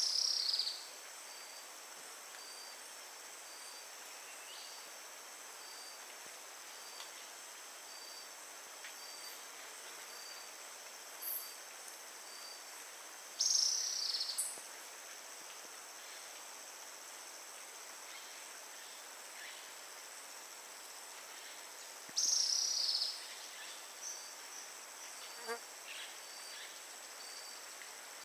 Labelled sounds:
Ecuadorian Tyrannulet (Phylloscartes gualaquizae)
- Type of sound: song